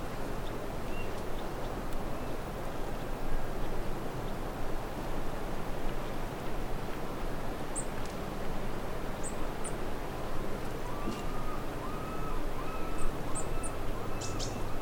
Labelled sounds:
Chestnut-backed Chickadee (Poecile rufescens)
- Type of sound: call